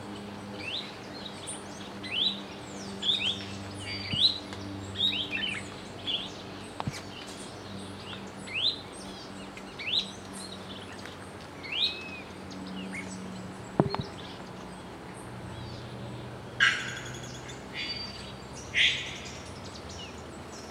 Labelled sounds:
Three-wattled Bellbird (Procnias tricarunculatus)
- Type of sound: song